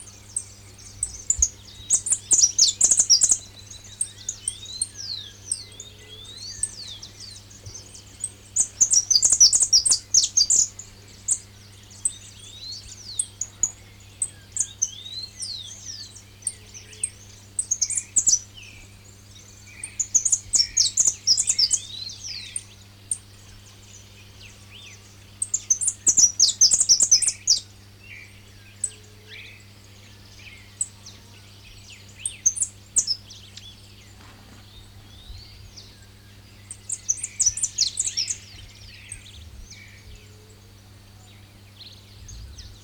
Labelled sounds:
Saffron Finch (Sicalis flaveola)
- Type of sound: song
- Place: Samaipata (1500 m asl), Bolivia
- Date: 2001-11-18
- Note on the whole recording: dawn song by young male. Habitat: Dry forest, Scrub. Ref: CR02B004